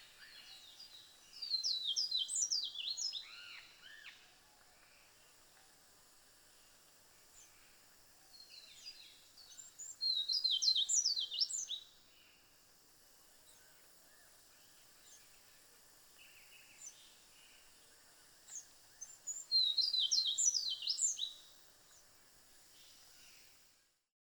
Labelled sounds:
Black-crowned White-eye (Zosterops atrifrons)